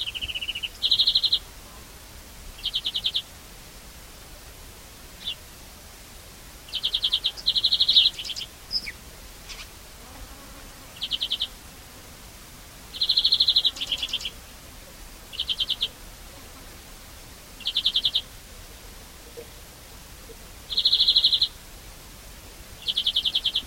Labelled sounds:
European Greenfinch (Chloris chloris)
- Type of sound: song